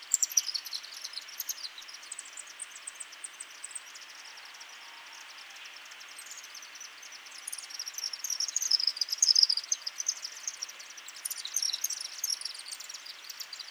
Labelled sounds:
Chimney Swift (Chaetura pelagica)
- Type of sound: call, song
- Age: adult
- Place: Chapel Hill, Orange County, North Carolina, United States
- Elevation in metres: 150
- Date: 2023-04-26 20:00